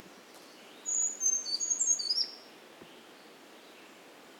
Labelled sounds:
Brown Creeper (Certhia americana)
- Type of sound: song
- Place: High Point State Park, Montague, Sussex County, New Jersey, United States
- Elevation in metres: 250
- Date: 2010-05-13